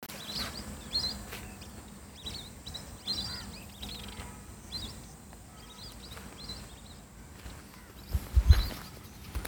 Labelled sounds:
Lesser Whistling Duck (Dendrocygna javanica)
- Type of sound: flight call
- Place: Khamkhede, Jalgaon, Maharashtra, India
- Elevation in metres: 220
- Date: 2021-12-24